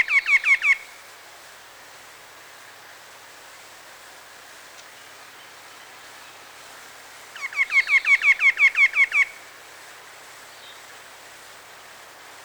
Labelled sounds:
White-breasted Nuthatch (Sitta carolinensis)
- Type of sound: song